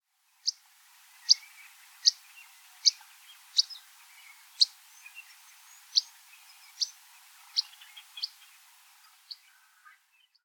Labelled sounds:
Green-winged Pytilia (Pytilia melba)
- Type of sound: call
- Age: adult
- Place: Ditsobotla Local Municipality (near Dupperspos), Ngaka Modiri Molema, North West, South Africa
- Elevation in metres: 1400
- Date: 2021-06-24 07:30
- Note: Calling from between leaves on the ground